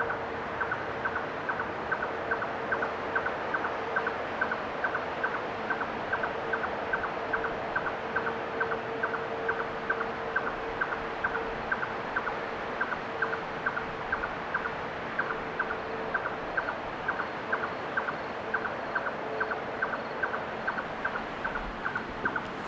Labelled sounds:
Red-necked Nightjar (Caprimulgus ruficollis)
- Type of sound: song